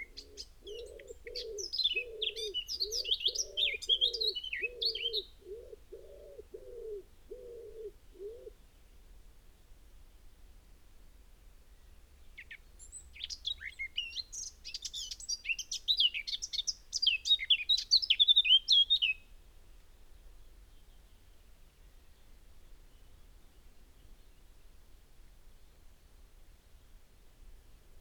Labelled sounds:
Eurasian Blackcap (Sylvia atricapilla)
- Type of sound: song